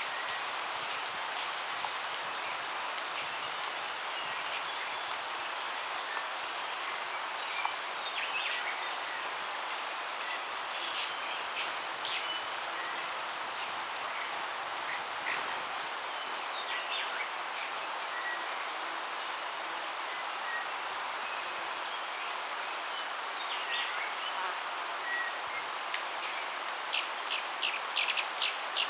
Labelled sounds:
Oaxaca Hummingbird (Eupherusa cyanophrys)
- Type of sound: call